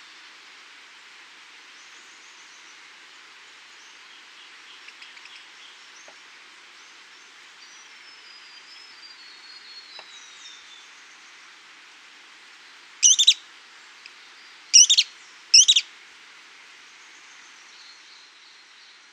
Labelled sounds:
Serra do Mar Tyrannulet (Phylloscartes difficilis)
- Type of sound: song